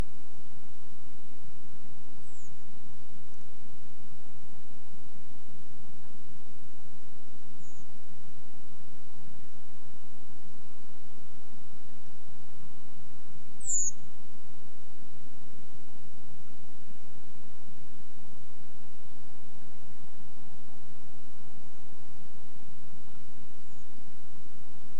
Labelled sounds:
Redwing (Turdus iliacus)
- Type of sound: nocturnal flight call
- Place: Ballyvoge, Cork, County Cork, Ireland
- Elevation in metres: 50
- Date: 2021-11-02 04:00